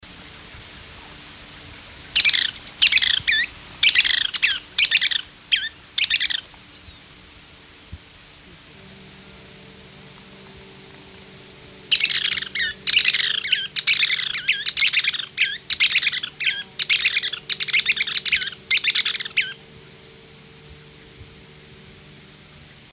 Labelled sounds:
Lesser Wagtail-Tyrant (Stigmatura napensis)
- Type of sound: pb
- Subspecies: napensis
- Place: Orellana: river island at Añangu, Ecuador
- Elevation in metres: 220
- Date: 1994-12-29 16:00